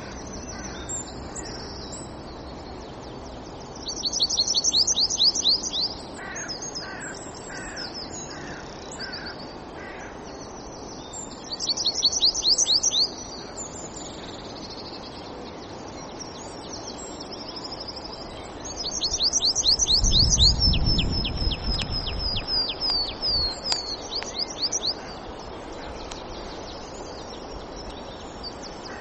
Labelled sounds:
Tree Pipit (Anthus trivialis)
- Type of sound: song